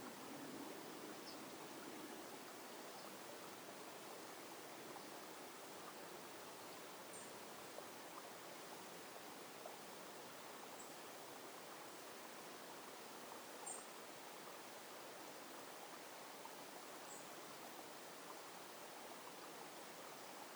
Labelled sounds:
European Robin (Erithacus rubecula)
- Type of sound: call